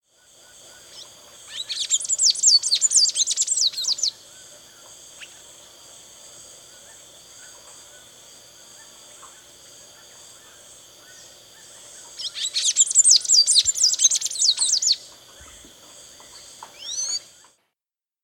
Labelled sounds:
Palm Tanager (Thraupis palmarum)
- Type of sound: call, song
- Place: BDFFP, Amazonas state, Brazil
- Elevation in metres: 110